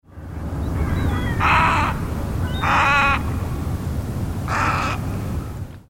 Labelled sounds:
Little Egret (Egretta garzetta)
- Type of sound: call
- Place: Touza das Aceñas, O Carreirón, Arousa, Pontevedra, Galicia, Spain
- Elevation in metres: 0
- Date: 2021-08-09 10:00